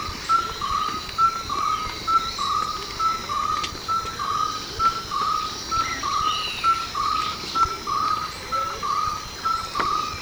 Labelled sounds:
Chestnut-headed Crake (Rufirallus castaneiceps)
- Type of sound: song